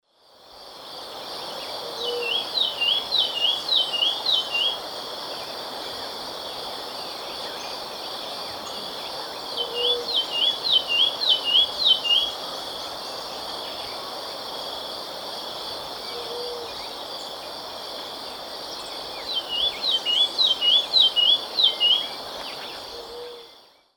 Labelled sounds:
Olivaceous Greenlet (Hylophilus olivaceus)
- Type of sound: song
- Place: Zamora-Chinchipe: El Chorro area, SE of Zumba, Ecuador
- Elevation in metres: 1000